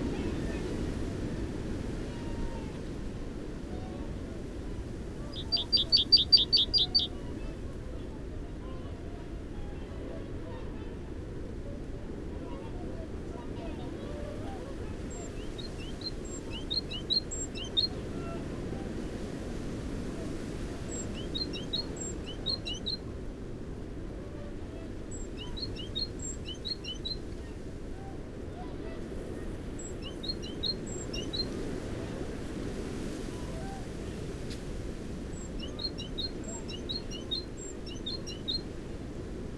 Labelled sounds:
Great Tit (Parus major)
- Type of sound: call